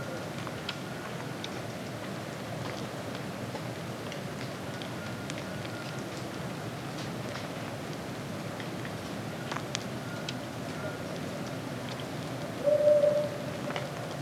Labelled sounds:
Himalayan Owl (Strix nivicolum)
- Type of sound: call